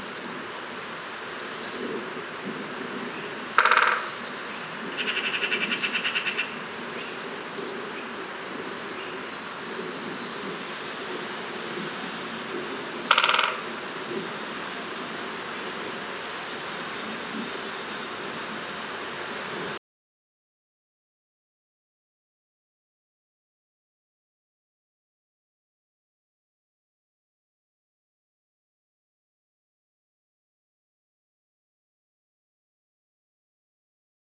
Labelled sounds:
Great Spotted Woodpecker (Dendrocopos major)
- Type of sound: drumming